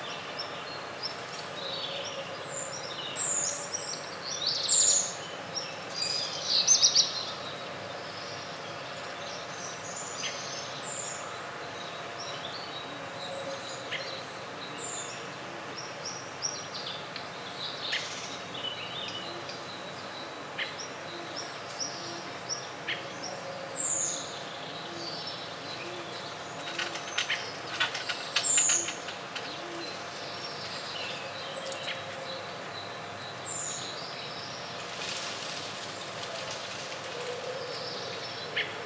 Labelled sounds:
Redwing (Turdus iliacus)
- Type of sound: call
- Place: Montpellier, Hérault, Occitanie, France
- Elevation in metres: 40
- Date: 2024-03-17 07:55